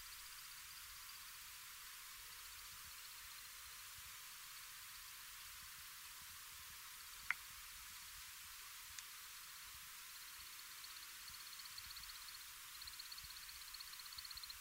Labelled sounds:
American Woodcock (Scolopax minor)